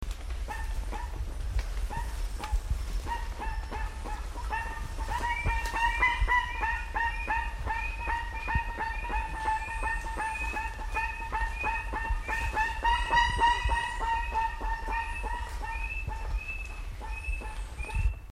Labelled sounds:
Crested Guan (Penelope purpurascens)
- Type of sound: song
- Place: Loma Alta, Guayas, Ecuador
- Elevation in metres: 250
- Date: 2006-07-10 8:00